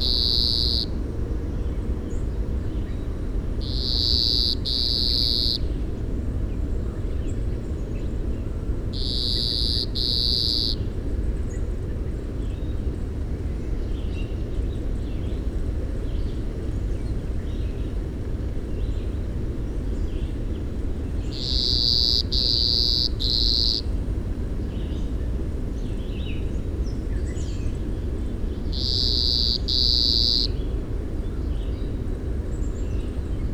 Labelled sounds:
Clay-colored Sparrow (Spizella pallida)
- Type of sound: song